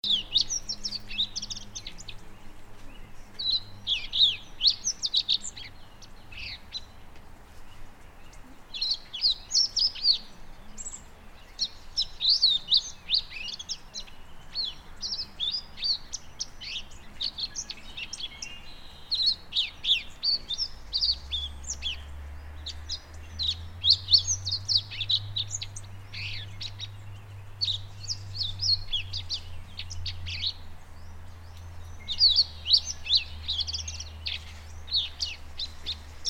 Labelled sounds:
Sooty Fox Sparrow (Passerella unalaschcensis)
- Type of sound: song
- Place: Swan Lake, Victoria, Vancouver Island, BC, Canada
- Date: 2013-03-17 09:43